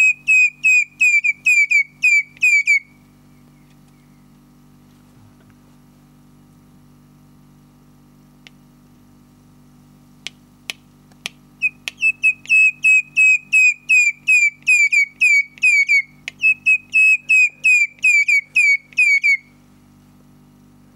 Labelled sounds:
Red-crested Korhaan (Lophotis ruficrista)
- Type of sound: call